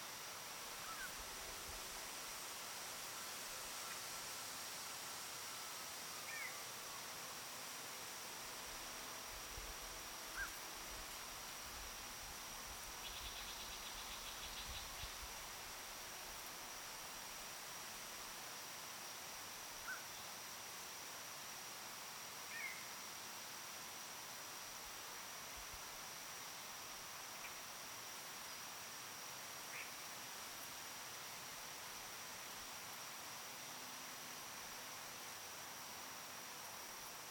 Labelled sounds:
Yellow-breasted Chat (Icteria virens)
- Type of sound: song